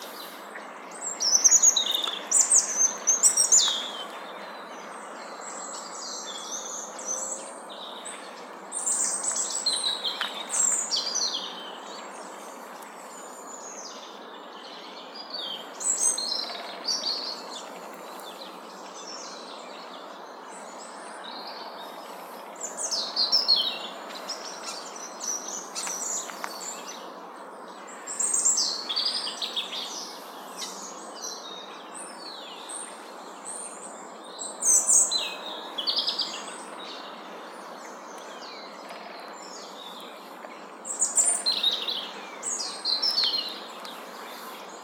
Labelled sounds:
European Robin (Erithacus rubecula)
- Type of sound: song